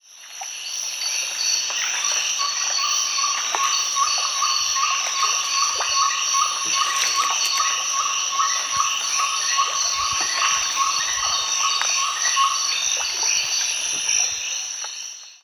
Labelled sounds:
Ferruginous Pygmy Owl (Glaucidium brasilianum)
- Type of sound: song
- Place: Sacha Lodge, Sucumbios, Ecuador
- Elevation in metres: 240
- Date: 2019-01-24 06:41
- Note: Recorded while in a canoe going to Kapok Tree. Did not see this bird. Humid rainforest